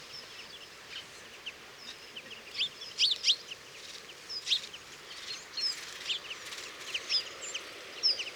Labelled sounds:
House Sparrow (Passer domesticus)
- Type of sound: flight call
- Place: Carolles, Manche, Normandie, France
- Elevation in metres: 40
- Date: 2021-10-25 09:00